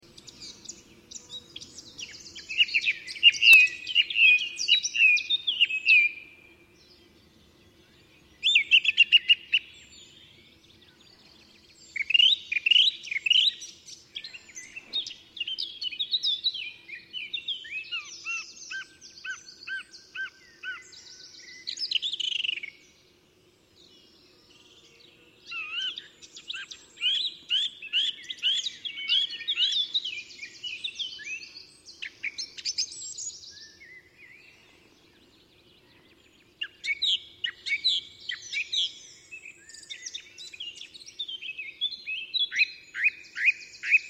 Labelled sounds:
Song Thrush (Turdus philomelos)
- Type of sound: song
- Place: Chamrousse, Isère, Auvergne-Rhône-Alpes, France
- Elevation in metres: 1600
- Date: 2019-06-10 06:00